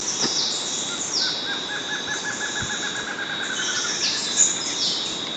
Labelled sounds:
Lined Antshrike (Thamnophilus tenuepunctatus)
- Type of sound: song
- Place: Santa María, Boyacá, Colombia
- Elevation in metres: 1100
- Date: 2016-04-29 11:30